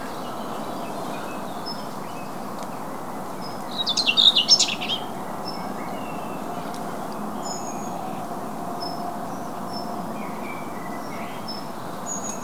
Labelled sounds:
Common Whitethroat (Curruca communis)
- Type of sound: song
- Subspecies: communis
- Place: Rhein-Erft-Kreis (near Kerpen), Köln, Nordrhein-Westfalen, Germany
- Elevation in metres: 70
- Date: 2018-05-19 09:30